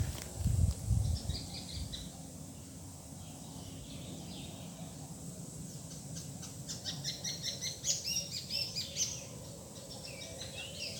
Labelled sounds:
Dusky Myzomela (Myzomela obscura)
- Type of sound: song
- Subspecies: obscura
- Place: Muirhead, City of Darwin, Northern Territory, Australia
- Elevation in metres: 20
- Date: 2021-12-31 07:48
- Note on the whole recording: vocalisations made during courtship behaviour: two birds chasing one another, separating, perching and then chasing again; melodic phrases occurred during pauses in chasing